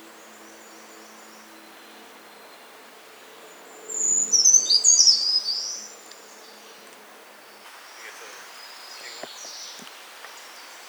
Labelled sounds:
Brown Creeper (Certhia americana)
- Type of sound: song